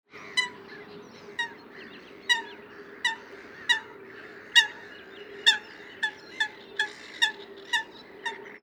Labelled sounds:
Eurasian Coot (Fulica atra)
- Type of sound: call
- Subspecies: atra
- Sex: male
- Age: adult
- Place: Gmina Łęczyca (near Łęczyca), łęczycki, województwo łódzkie, Poland
- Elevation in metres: 100
- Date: 2020-05-15 12:00